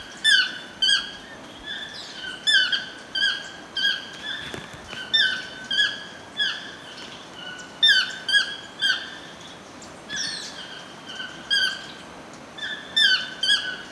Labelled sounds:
Yellow-throated Toucan (Ramphastos ambiguus)
- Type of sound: song
- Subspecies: swainsonii
- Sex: female, male
- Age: adult
- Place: Arena Observatory Lodge, San Ramón, Alajuela Province, Costa Rica
- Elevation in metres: 750
- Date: 2021-11-20 15:33
- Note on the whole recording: Pair singing from their favorite tree